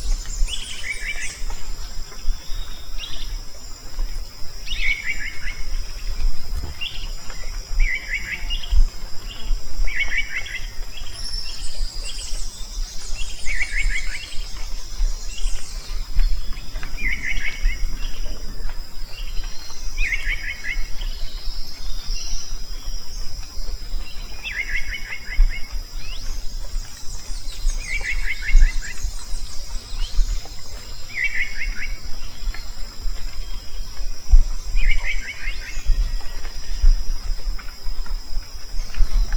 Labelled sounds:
Pale-breasted Thrush (Turdus leucomelas)
- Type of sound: call